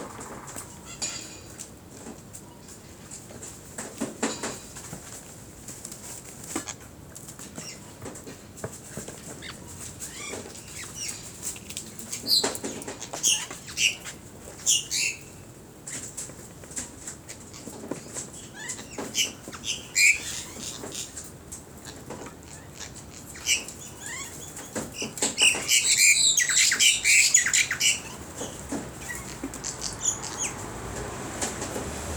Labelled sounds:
Common Myna (Acridotheres tristis)
- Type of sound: song